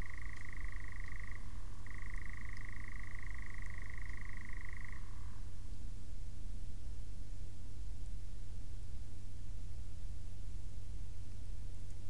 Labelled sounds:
European Nightjar (Caprimulgus europaeus)
- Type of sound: song